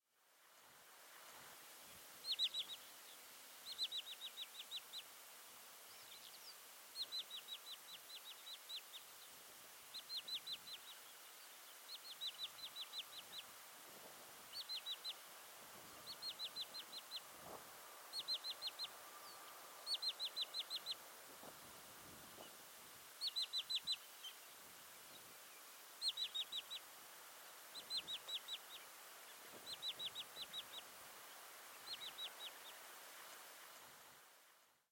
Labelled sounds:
Wood Sandpiper (Tringa glareola)
- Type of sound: flight call
- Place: Nanpu sea wall, Tangshan, Hebei, China
- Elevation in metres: 0
- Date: 2013-04-22 13:00